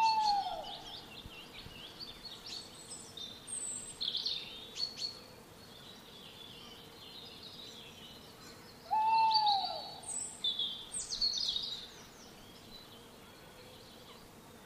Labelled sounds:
Tawny Owl (Strix aluco)
- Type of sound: song